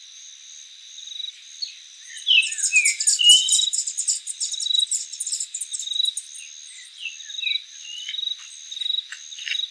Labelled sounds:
Buff-bellied Tanager (Thlypopsis inornata)
- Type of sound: song
- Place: La Chonta (near Pucabamba), Chinchipe, Zamora Chinchipe, Ecuador
- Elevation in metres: 950
- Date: 2021-07-18 12:00